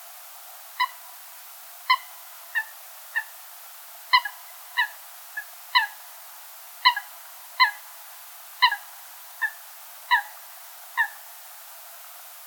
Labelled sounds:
Eurasian Coot (Fulica atra)
- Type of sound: call
- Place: Lago di Perotto, Magliano in Toscana, Grosseto, Italy
- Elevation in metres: 70
- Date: 2019-02-12 23:30